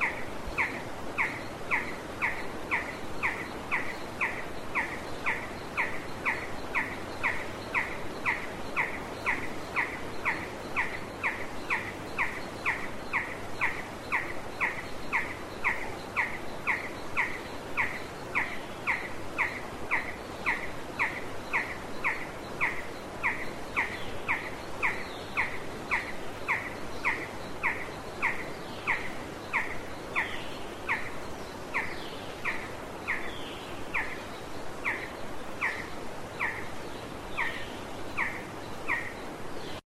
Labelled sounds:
Rufous-vented Tapaculo (Scytalopus femoralis)
- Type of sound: song